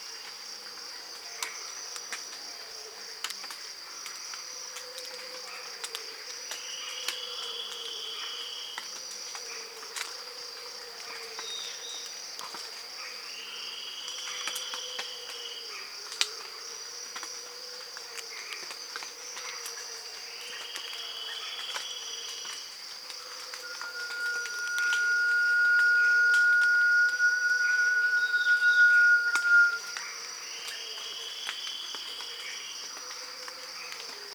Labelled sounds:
Brazilian Tinamou (Crypturellus strigulosus)
- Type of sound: song